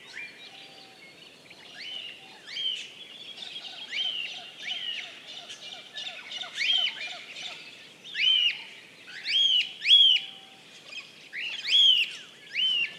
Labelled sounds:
Cockatiel (Nymphicus hollandicus)
- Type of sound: call